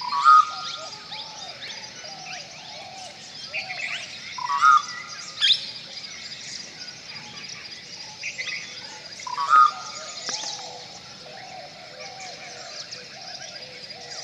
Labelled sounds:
Rufous Treepie (Dendrocitta vagabunda)
- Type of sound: song